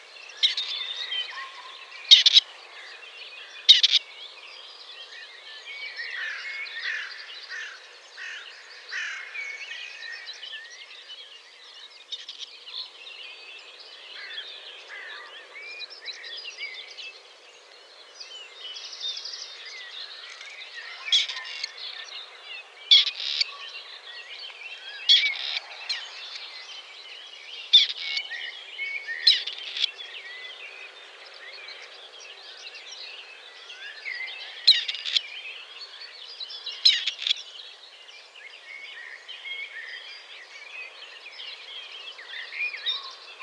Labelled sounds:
Grey Partridge (Perdix perdix)
- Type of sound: song
- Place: Davron, Yvelines, Île-de-France, France
- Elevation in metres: 110
- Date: 2020-05-02 07:00